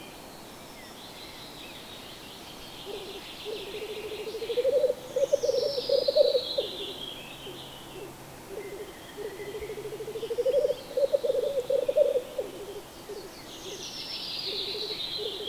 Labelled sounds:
Black Grouse (Lyrurus tetrix)
- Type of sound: song